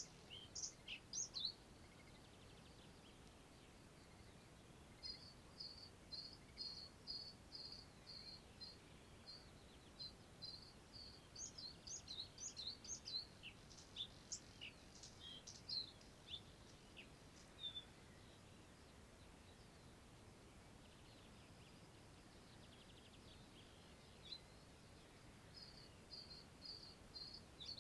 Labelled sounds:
Bluethroat (Luscinia svecica)
- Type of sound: song